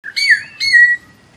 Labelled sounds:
Solitary Cacique (Cacicus solitarius)
- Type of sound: song
- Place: Pousada Piuval, Transpantaneira km 12, Poconé, MT, Brazil
- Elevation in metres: 120
- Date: 2017-10-17 17:27